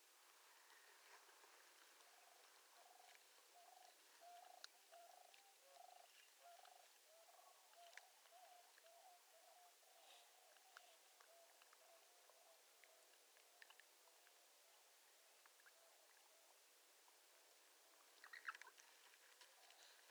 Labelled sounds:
Western Grebe (Aechmophorus occidentalis)